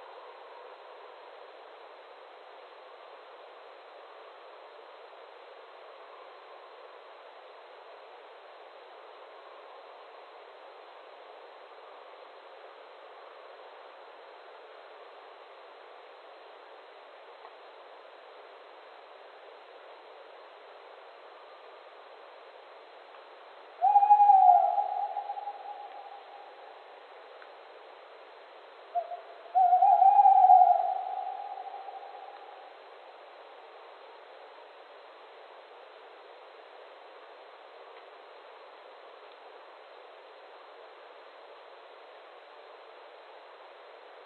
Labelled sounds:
Tawny Owl (Strix aluco)
- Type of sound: song